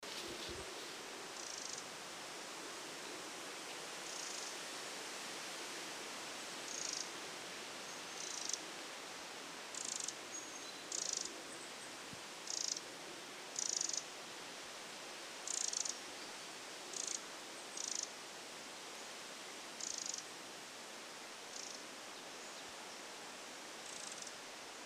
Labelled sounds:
Eurasian Wren (Troglodytes troglodytes)
- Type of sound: call
- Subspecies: troglodytes
- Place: South border Vijlenerbos, Netherlands
- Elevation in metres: 215
- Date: 2010-10-31 13:18